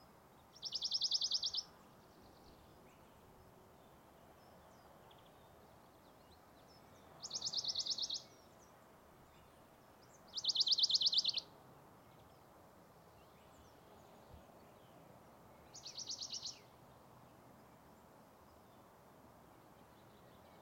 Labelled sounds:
Western Bonelli's Warbler (Phylloscopus bonelli)
- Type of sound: song